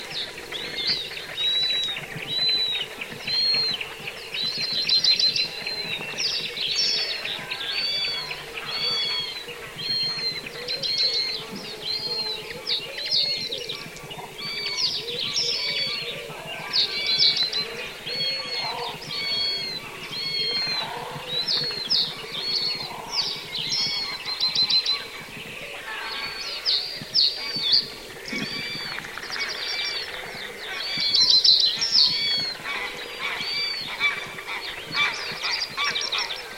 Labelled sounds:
Western Marsh Harrier (Circus aeruginosus)
- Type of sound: call, song
- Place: Häcklebergsviken, Trögden, Uppsala län, Sweden
- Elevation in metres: 0
- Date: 2019-04-19 05:00